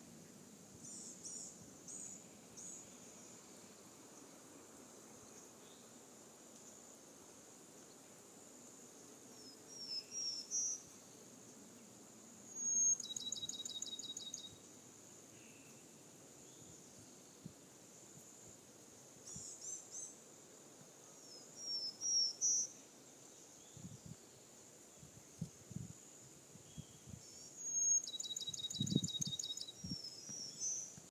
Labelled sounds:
Bachman's Sparrow (Peucaea aestivalis)
- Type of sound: song